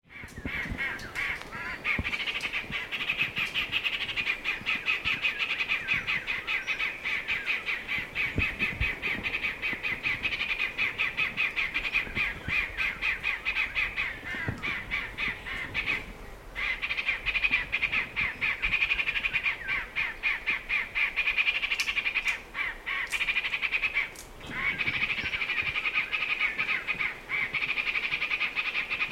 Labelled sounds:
African Hill Babbler (Sylvia abyssinica)
- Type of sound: alarm call
- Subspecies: abyssinica
- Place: Gatwamba Forest, Kenya
- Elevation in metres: 2300
- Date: 2015-11-02 11:45
- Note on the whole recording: One bird of a pair giving repeated alarm cal from thick creepers in lower midstory. Actively moving but furtive